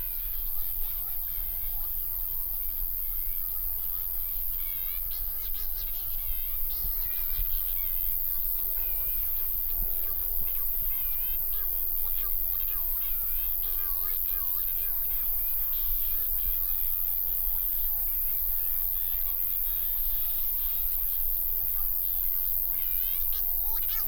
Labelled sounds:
Cory's Shearwater (Calonectris borealis)
- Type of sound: flight call